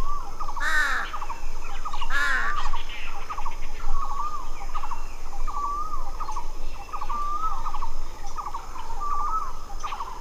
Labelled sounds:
Eastern Jungle Crow (Corvus levaillantii)
- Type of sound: call